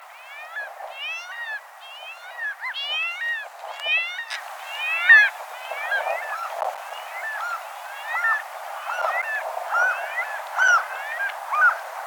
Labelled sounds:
Parasitic Jaeger (Stercorarius parasiticus)
- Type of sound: song
- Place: Slettnes, Norway
- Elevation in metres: 20
- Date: 2011-07-28 10:00
- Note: Song of a pair